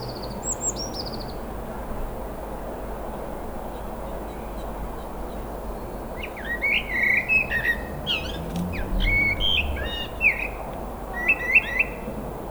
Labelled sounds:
Common Blackbird (Turdus merula)
- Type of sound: song